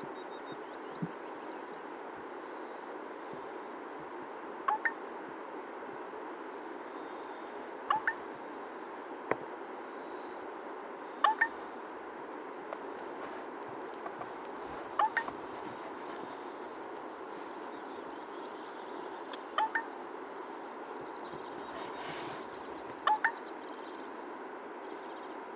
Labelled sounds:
Northern Raven (Corvus corax)